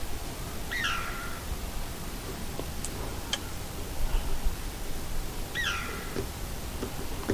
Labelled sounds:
Ground Woodpecker (Geocolaptes olivaceus)
- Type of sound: call
- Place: Graaff-Reinet, Eastern Cape, South Africa
- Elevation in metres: 1300
- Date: 2014-08-16 09:30